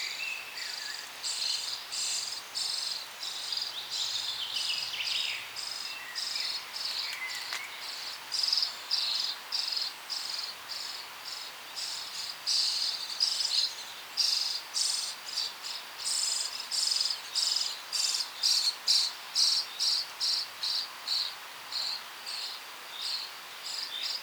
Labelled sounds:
Common Starling (Sturnus vulgaris)
- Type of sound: begging call